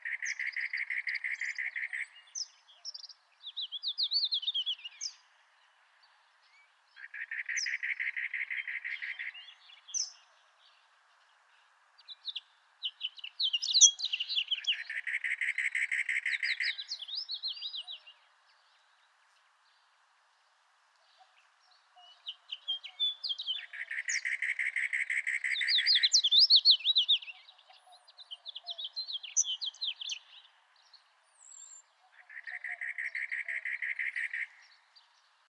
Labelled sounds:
Cactus Wren (Campylorhynchus brunneicapillus)
- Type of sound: song